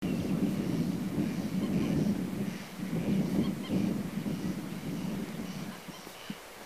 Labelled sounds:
Common Moorhen (Gallinula chloropus)
- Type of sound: flight call
- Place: Komarowo, Western Pomerania, Poland
- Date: 2012-06-21 1:30
- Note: Night migrating call